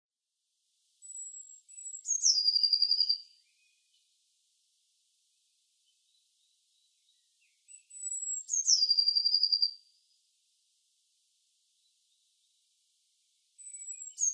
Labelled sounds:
Eurasian Blue Tit (Cyanistes caeruleus)
- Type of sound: song
- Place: Zuidoost Singelsgracht e.o., Den Haag, ZH, Netherlands
- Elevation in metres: 0
- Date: 2015-04-09 05:50
- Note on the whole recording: In front of nesting box. One hour before sunrise. Recording distance c. 2.5 m. Same bird as XC265708